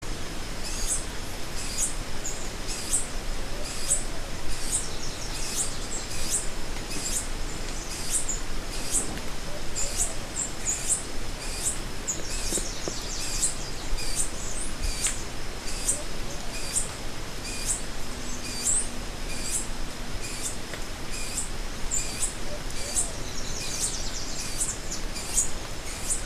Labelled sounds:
Rufous-crested Tanager (Creurgops verticalis)
- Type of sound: begging call
- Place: V/ Patoyaco San Francisco, Putumayo, Colombia
- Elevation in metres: 1800
- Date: 2016-01-24 10:30
- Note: Begging calls from a juvenile